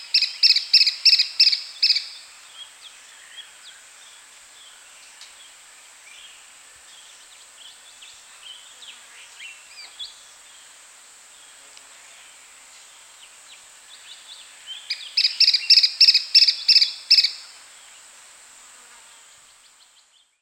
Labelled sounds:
Grey-capped Pygmy Woodpecker (Yungipicus canicapillus)
- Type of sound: song